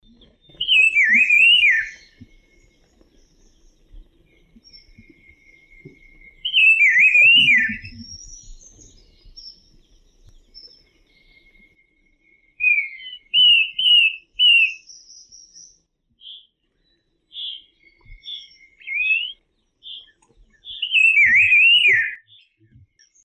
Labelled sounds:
Sikkim Wedge-billed Babbler (Stachyris humei)
- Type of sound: song
- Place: Eaglenest wildlife sanctuary Arunachal Pradesh, India
- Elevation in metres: 2200
- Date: 2009-05-20 09:00
- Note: This call was recorded in Eagle nest wildlife sanctuary Arunachal Pradesh. Bird was not clearly visible. Call identified with the help of bird guide